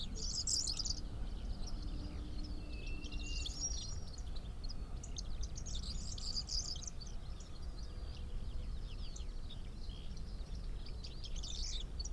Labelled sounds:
Corn Bunting (Emberiza calandra)
- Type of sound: song
- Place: Ryedale District (near West Heslerton), North Yorkshire, England, United Kingdom
- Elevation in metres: 150
- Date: 2018-02-21 07:43